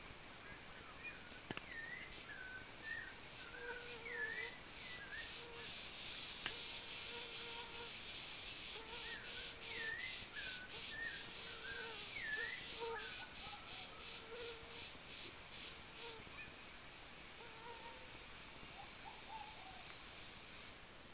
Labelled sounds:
Unicolored Thrush (Turdus haplochrous)
- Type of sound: song
- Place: varzea at Loma Suárez (Trinidad), Bolivia